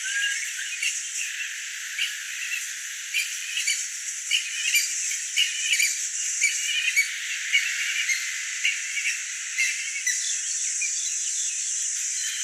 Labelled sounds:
Grey-headed Swamphen (Porphyrio poliocephalus)
- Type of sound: call
- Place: Jodakilaan road and pond, walk along main road, South Andaman, India
- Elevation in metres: 0
- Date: 2022-03-25 07:27